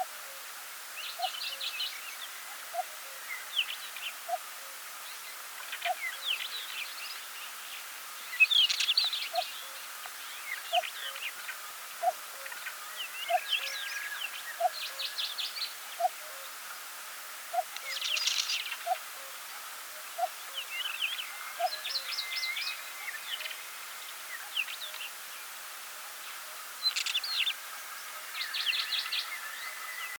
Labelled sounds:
Northern Wheatear (Oenanthe oenanthe)
- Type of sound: song